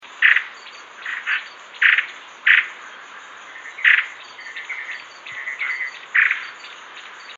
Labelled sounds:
Terrestrial Brownbul (Phyllastrephus terrestris)
- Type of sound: call
- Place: Arabuko-Sokoke Forest, Kenya
- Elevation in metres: 60
- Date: 2009-07-02